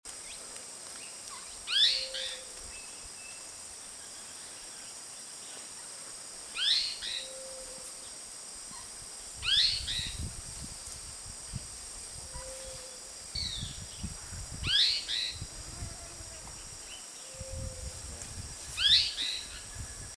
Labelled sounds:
Lesser Kiskadee (Philohydor lictor)
- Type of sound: call
- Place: Caño Lagunilla - Morelia, Caquetá, Colombia
- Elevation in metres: 240
- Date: 2021-01-16 10:00